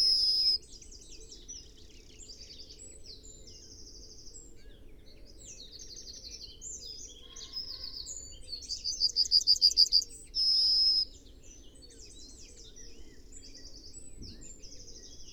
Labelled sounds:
Yellowhammer (Emberiza citrinella)
- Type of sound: song